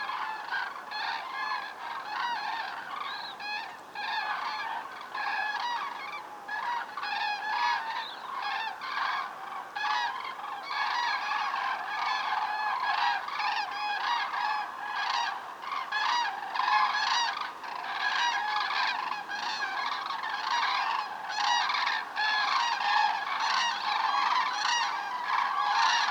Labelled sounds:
Common Crane (Grus grus)
- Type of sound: nocturnal flight call